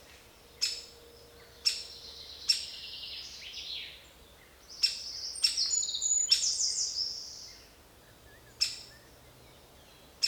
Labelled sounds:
Great Spotted Woodpecker (Dendrocopos major)